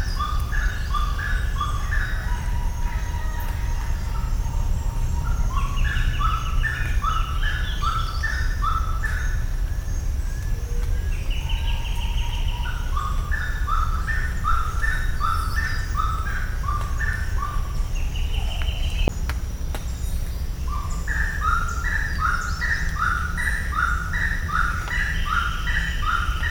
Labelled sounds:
Grey-cowled Wood Rail (Aramides cajaneus)
- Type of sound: song